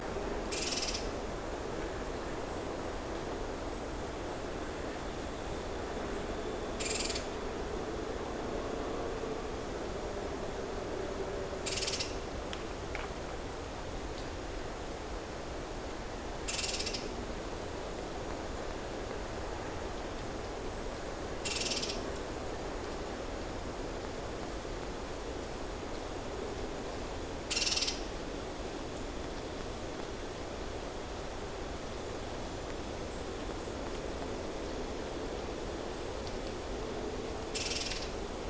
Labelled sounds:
Antillean Piculet (Nesoctites micromegas)
- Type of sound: call
- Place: Santa Elena Road, Barahona, Municipio Santa Cruz de Barahona, Barahona, Dominican Republic
- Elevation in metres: 200
- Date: 2013-10-30 17:35
- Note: Heard in response to playback in a dense, moist broadleaf forest. The bird actively moved around in the upper half of the canopy, but never quite at the top. It perched for a while and then moved rapidly from perch to perch. Some of the times when it perched it was silent. Equipment: Olympus LS 10 equipped with a Sennheiser MKE-400 short shotgun microphone. File modifications: cropped at both ends and amplified by a factor of two